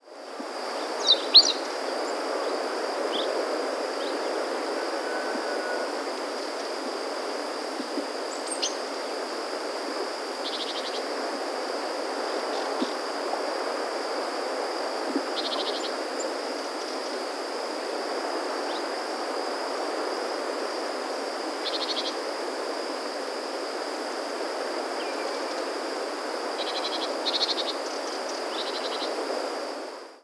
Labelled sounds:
Great Tit (Parus major)
- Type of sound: call
- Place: Salinas da Ribeira do Almargem, Tavira, Faro, Portugal
- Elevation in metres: 0
- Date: 2021-09-01 08:23
- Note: Zoom H1n - Built-in microphones Audacity (High-pass filter 250Hz/48dB, sound normalized to -3dB)